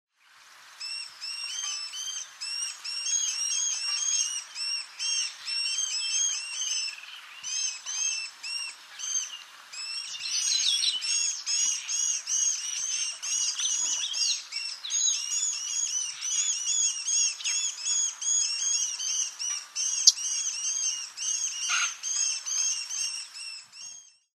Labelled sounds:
Tawny-flanked Prinia (Prinia subflava)
- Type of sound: call
- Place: Pretoriuskop area, Kruger National Park, Mpumalanga, South Africa
- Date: 2013-02-13 16:00